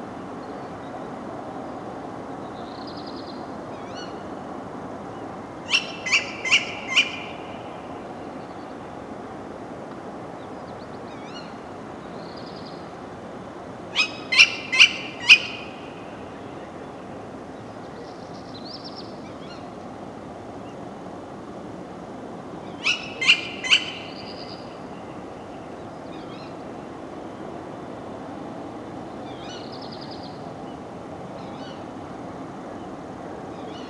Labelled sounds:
Tawny Owl (Strix aluco)
- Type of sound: call